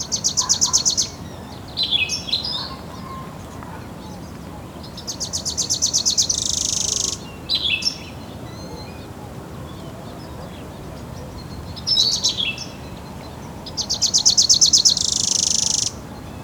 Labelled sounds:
Rufous-capped Warbler (Basileuterus rufifrons)
- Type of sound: song